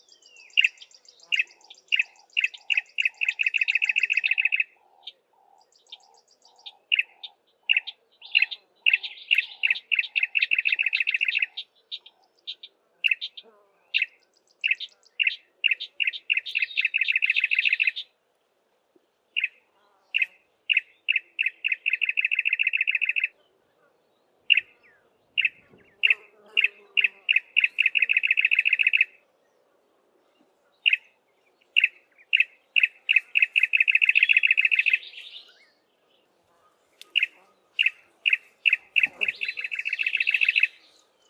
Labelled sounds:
Little Rush Warbler (Bradypterus baboecala)
- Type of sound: song
- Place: Makana Local Municipality (near Makhanda), Sarah Baartman District Municipality, Eastern Cape, South Africa
- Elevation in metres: 420
- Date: 2022-10-23 09:30